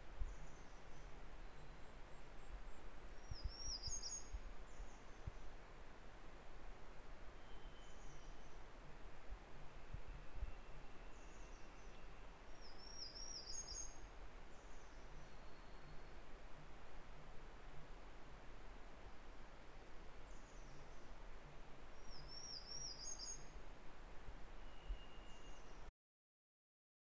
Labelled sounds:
Townsend's Warbler (Setophaga townsendi)
- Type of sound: song